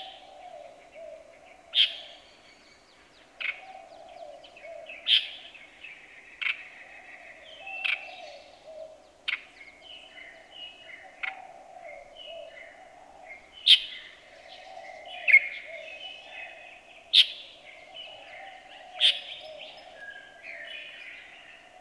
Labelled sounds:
Light-vented Bulbul (Pycnonotus sinensis)